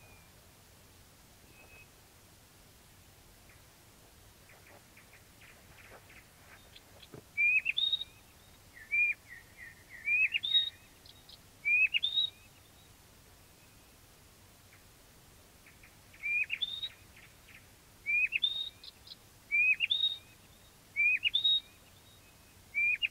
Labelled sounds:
Blyth's Reed Warbler (Acrocephalus dumetorum)